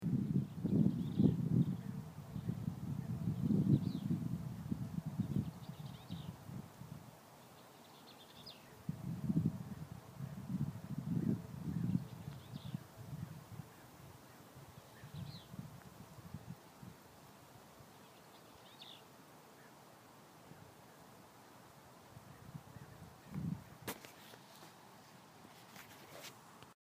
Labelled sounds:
Bell's Vireo (Vireo bellii)
- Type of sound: call, song
- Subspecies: pusillus
- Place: San Diego, San Diego County, California, United States
- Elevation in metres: 100
- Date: 2015-08-23 14:00
- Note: The bird was somewhere in the dense canopy of the trees on the edge of the trail before the trees merged into the green undergrowth surrounding the edge of the lake. The bird was never seen but it was very quiet that day so it was easy to distinguish the sound